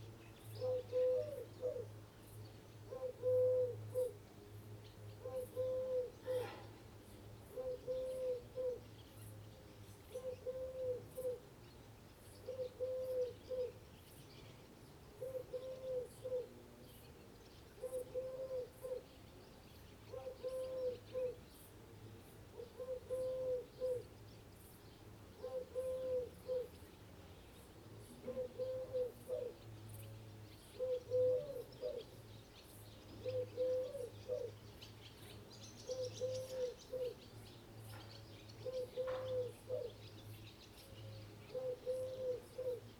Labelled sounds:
Eurasian Collared Dove (Streptopelia decaocto)
- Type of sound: song